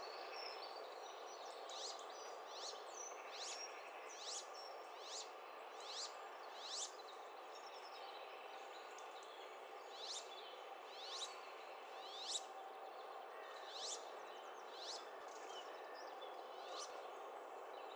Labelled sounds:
Wood Duck (Aix sponsa)
- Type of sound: alarm call, call
- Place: Marais de Mousterlin, France
- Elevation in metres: 10
- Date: 2023-12-15 09:30